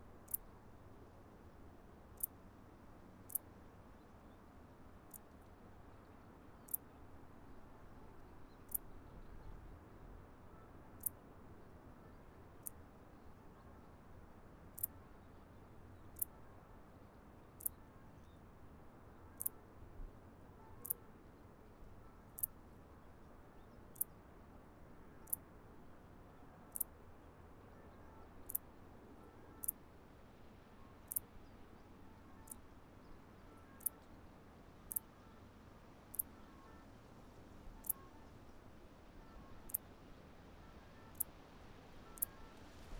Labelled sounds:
Perez's Saddle Bush-cricke (Parasteropleurus perezii)
- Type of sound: calling song